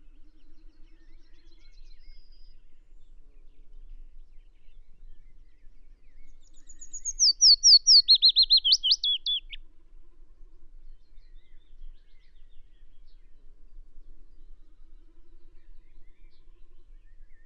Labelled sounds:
Willow Warbler (Phylloscopus trochilus)
- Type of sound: song